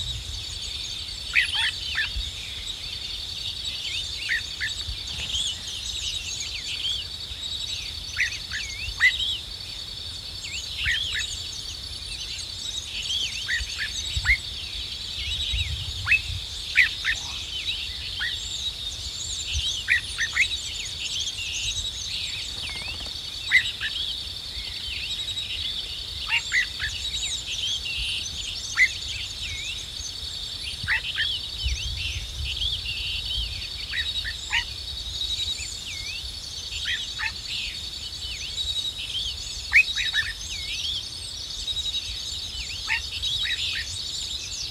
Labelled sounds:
Maranon Crescentchest (Melanopareia maranonica)